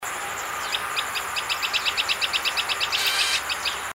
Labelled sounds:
Common Tailorbird (Orthotomus sutorius)
- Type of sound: call
- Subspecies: guzuratus
- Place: Sultanpur Bird Sanctuary, India
- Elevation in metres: 220
- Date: 2012-11-02 12:00